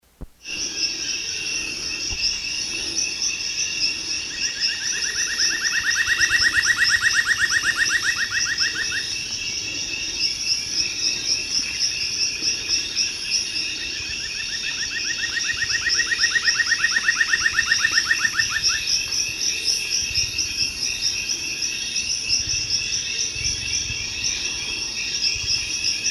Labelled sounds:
Black-banded Woodcreeper (Dendrocolaptes picumnus)
- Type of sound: song
- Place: Reserva Extrativista Alto Juruá. Foz do Tejo, Brazil
- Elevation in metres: 220
- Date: 1999-09-26 05:43